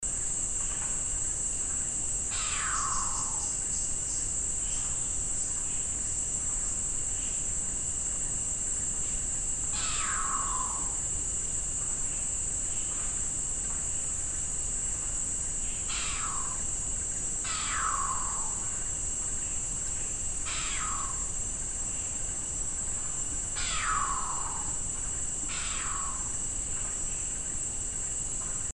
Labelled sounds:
Greater Coucal (Centropus sinensis)
- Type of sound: call
- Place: Khao Nor Chu Chi, Krabi, Thailand
- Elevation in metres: 70
- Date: 2012-12-17 17:00